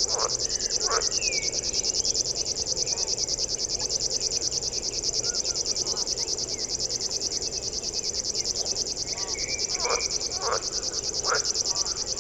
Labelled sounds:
River Warbler (Locustella fluviatilis)